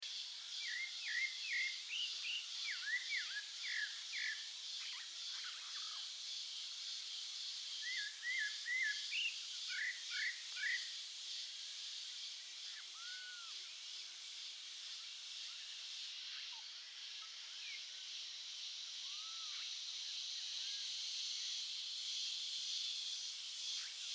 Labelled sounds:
Pale-breasted Thrush (Turdus leucomelas)
- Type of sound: song, vesper song
- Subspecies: leucomelas
- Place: Barba Azul Nature Reserve, Beni, Bolivia
- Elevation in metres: 150
- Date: 2021-11-14 18:30